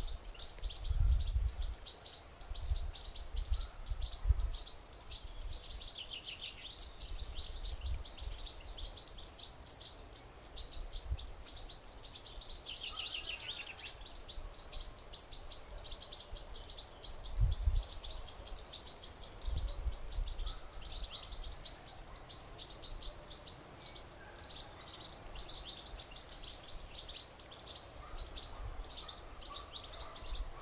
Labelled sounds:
European Goldfinch (Carduelis carduelis)
- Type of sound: begging call